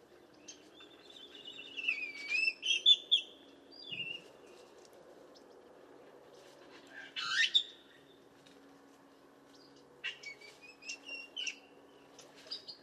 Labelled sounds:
Great-tailed Grackle (Quiscalus mexicanus)